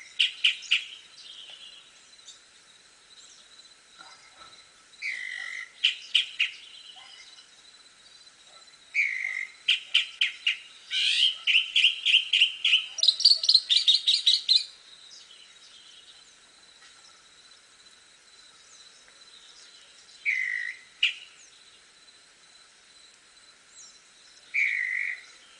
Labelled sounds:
Chalk-browed Mockingbird (Mimus saturninus)
- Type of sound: song